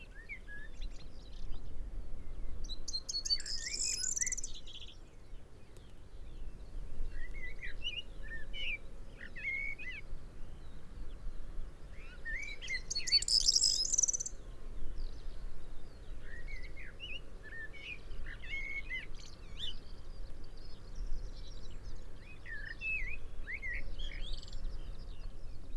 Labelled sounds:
Corn Bunting (Emberiza calandra)
- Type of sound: song
- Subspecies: calandra
- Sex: male
- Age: adult
- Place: Ryedale District (near West Lutton), North Yorkshire, England, United Kingdom
- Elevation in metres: 100
- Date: 2022-04-16 07:35